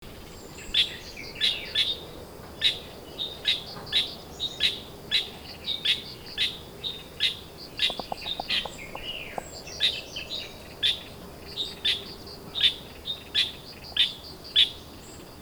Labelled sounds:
Light-vented Bulbul (Pycnonotus sinensis)
- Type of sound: call
- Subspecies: sinensis
- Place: “ Near Cixi” Hangzhou Bay Wetlands Centre, China
- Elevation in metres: 5
- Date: 2010-10-09 10:00